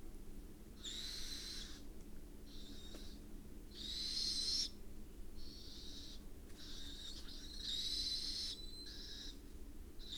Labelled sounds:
Little Owl (Athene noctua)
- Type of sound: call